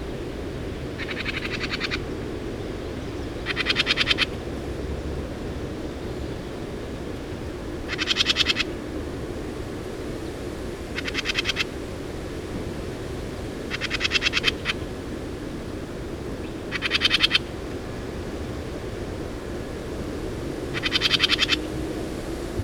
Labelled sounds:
House Wren (Troglodytes aedon)
- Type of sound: alarm call
- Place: Mont Royal Cemetery, Montréal, Québec, Canada
- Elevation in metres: 160
- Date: 2023-06-27 13:00
- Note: Unseen bird calling from a bush next to a nesting box being used by House Wrens. I believe it's an alarm call as it was given when I was nearby and when I was further I heard regular House Wren songs. Background noise is windy leaves and possibly a distant lawnmower as well. No filters applied, normalized to -3dB